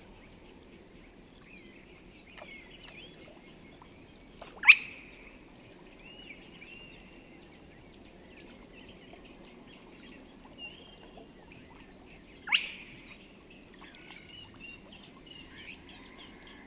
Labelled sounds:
Spotted Crake (Porzana porzana)
- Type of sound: song